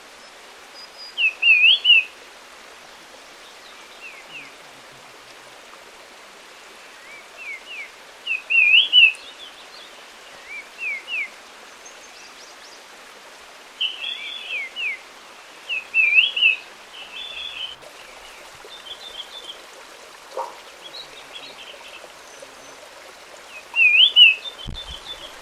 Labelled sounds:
Elliot's Laughingthrush (Trochalopteron elliotii)
- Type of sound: song
- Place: Balang Shan Pass, Sichuan, China
- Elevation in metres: 4500
- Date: 2015-06-06 09:30